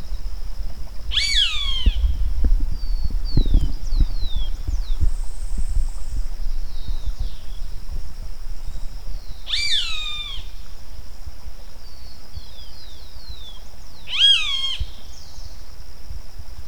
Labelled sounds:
Roadside Hawk (Rupornis magnirostris)
- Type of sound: song